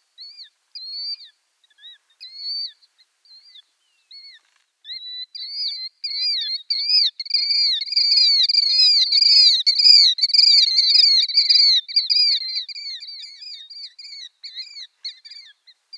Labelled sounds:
Killdeer (Charadrius vociferus)
- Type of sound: call